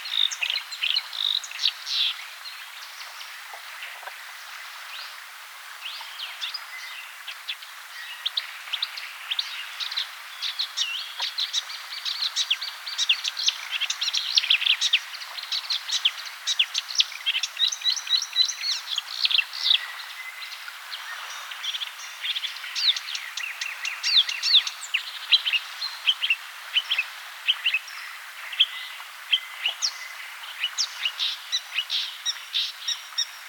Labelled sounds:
Marsh Warbler (Acrocephalus palustris)
- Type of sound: song